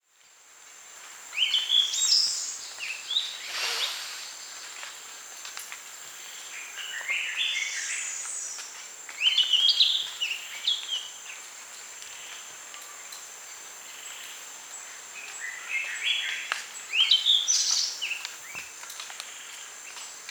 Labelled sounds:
Green-backed Flycatcher (Ficedula elisae)
- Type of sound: subsong
- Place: Nee Soon Swamp, Singapore
- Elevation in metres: 40
- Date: 2021-03-21 08:00